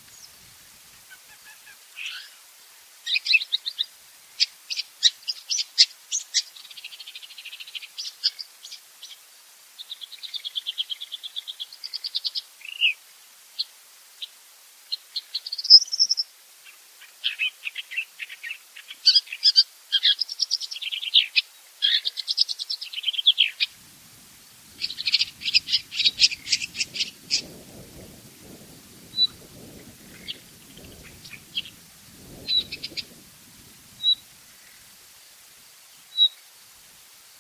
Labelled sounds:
Woodchat Shrike (Lanius senator)
- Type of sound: song